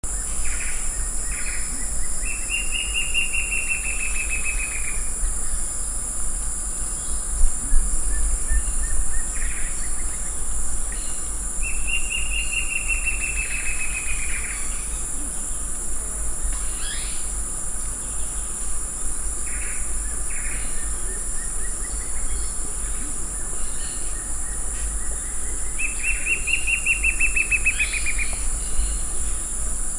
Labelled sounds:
Black-tailed Antbird (Myrmoborus melanurus)
- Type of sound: song
- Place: Nauta Caño, Loreto, Loreto, Peru
- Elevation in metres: 89
- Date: 2017-05-13 09:30
- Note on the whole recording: La especie fue grabada sin usar reclamo, al borde de una quebrada en bosque de galeria sobre aguas negras. Se pudo observar al macho que se encontraba al parecer forrajeando a pocos centimetros sobre el nivel de las aguas en el espeso follaje